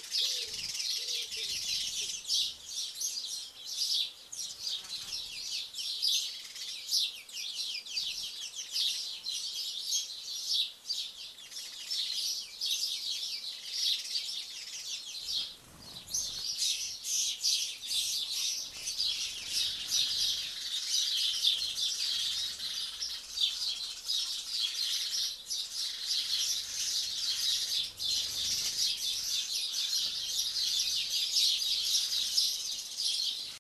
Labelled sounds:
House Sparrow (Passer domesticus)